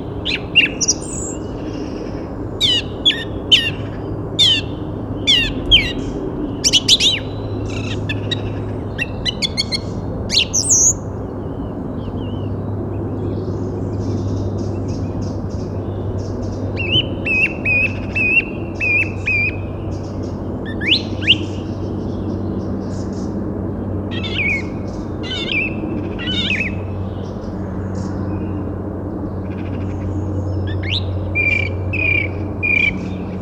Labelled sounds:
Song Thrush (Turdus philomelos)